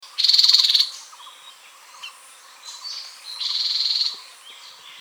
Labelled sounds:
Golden Babbler (Cyanoderma chrysaeum)
- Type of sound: call
- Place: Kaeng Krachan National Park, Thailand
- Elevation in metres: 360
- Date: 2012-03-13